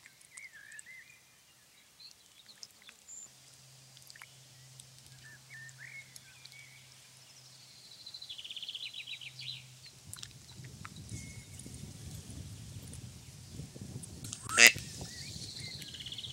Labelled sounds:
Gadwall (Mareca strepera)
- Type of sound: call